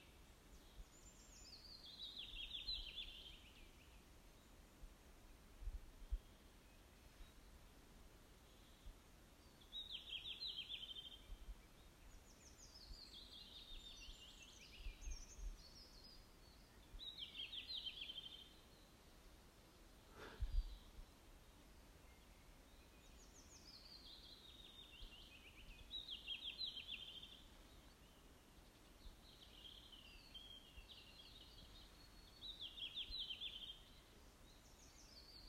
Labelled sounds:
Red-flanked Bluetail (Tarsiger cyanurus)
- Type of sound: song
- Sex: male
- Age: adult
- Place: Krokom Municipality, Jämtlands län, Sweden
- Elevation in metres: 600
- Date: 2020-06-14 07:00
- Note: Singing from upper branches of a slender spruce nearby. Semi natural spruce forest in close proximity to mountains. Most likely an unpaired (younger?) male